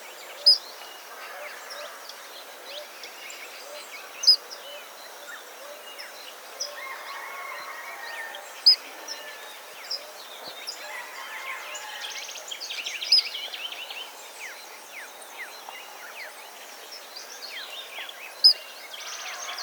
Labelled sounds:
Vermilion Flycatcher (Pyrocephalus obscurus)
- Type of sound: call
- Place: Mana Dulce, Cundinamarca, Colombia
- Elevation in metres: 380
- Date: 2020-06-09 07:30